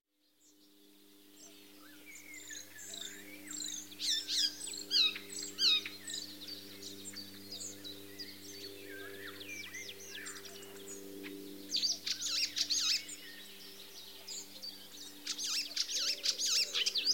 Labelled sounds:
Icterine Warbler (Hippolais icterina)
- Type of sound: song
- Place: Suure-Jaani Parish, Viljandi maakond, Estonia
- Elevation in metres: 30
- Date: 2017-05-14 06:30